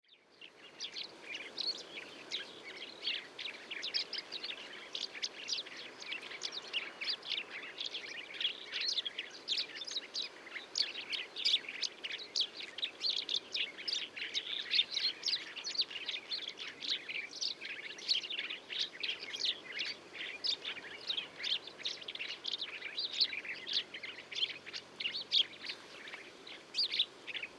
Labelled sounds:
Yellow-throated Sparrow (Gymnoris xanthocollis)
- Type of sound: call
- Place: Minab, Hormozgan Province, Iran
- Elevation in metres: 40
- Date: 2017-04-11 16:24
- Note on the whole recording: Call from a flock